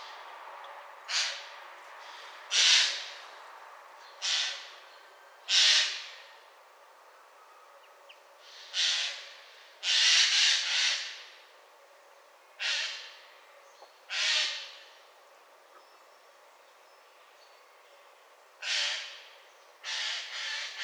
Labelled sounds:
Eurasian Jay (Garrulus glandarius)
- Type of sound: call